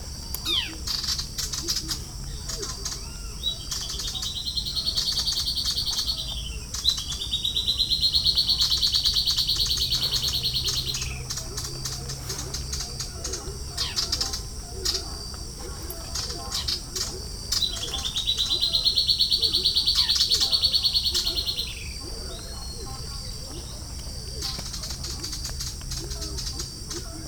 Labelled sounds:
Moustached Wren (Pheugopedius genibarbis)
- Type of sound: call
- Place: Araguaína, Tocantins Chácara do Pedro Araujo, Brazil
- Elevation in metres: 220
- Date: 2023-07-11 5:47